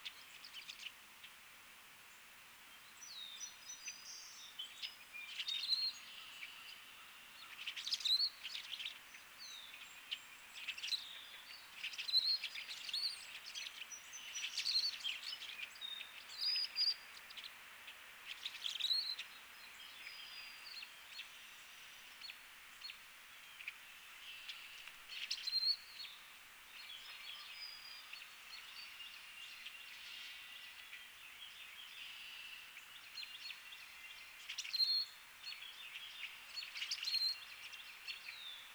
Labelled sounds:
Rusty Blackbird (Euphagus carolinus)
- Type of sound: song